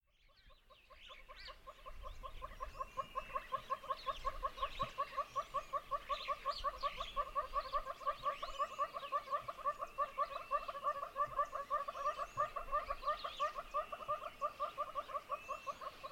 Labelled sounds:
Northern Red-billed Hornbill (Tockus erythrorhynchus)
- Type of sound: song
- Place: Simbo Beach Resort, Lake Langano, Oromia, Ethiopia
- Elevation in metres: 1600
- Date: 2019-04-02 08:00
- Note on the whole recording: Four or five birds in trees on slope above lake. One of pair calling and give wing-waving display at climax of display. Several cuts made to remove distracting background sounds